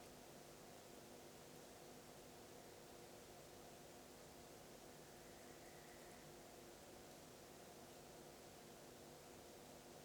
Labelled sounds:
Western Barn Owl (Tyto alba)
- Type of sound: nocturnal flight call
- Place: Wijk bij Duurstede, Utrecht, Netherlands
- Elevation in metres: 4
- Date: 2020-03-19 01:24
- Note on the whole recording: Nocturnal migration. Recorded from backyard. Olympus LS12 with 2 Primo EM172 mics. ID: see e.g. Four calls (at 5s, 28s, 52s and 1m32s) of a Barn Owl flying past the garden, likely a local bird. Some branches breaking at ca. 45 s